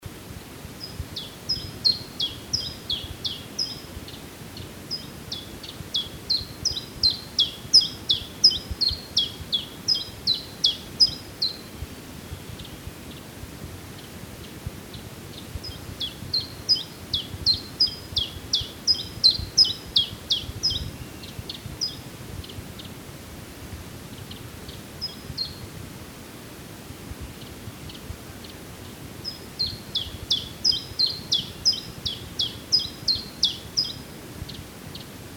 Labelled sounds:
Common Chiffchaff (Phylloscopus collybita)
- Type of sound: song
- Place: Bialowieza, Poland
- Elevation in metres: 170
- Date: 1988-07-04
- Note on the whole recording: Ref. tape 2B 13-26